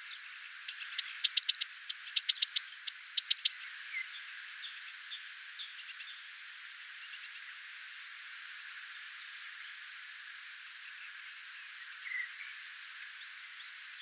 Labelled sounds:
Great Tit (Parus major)
- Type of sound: call